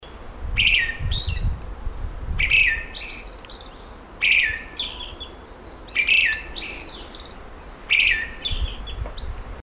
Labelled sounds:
Grey-sided Thrush (Turdus feae)
- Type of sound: song
- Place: Wuling Shan Nature Reserve, Hebei Province, China
- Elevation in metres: 1750
- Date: 2011-06-01 11:22